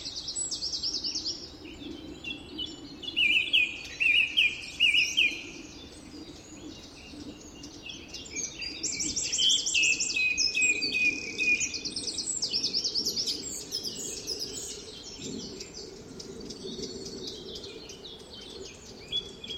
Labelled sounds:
Song Thrush (Turdus philomelos)
- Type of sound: song